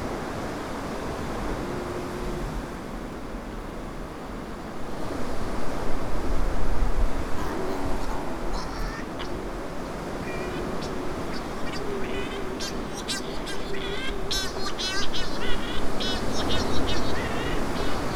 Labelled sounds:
Cory's Shearwater (Calonectris borealis)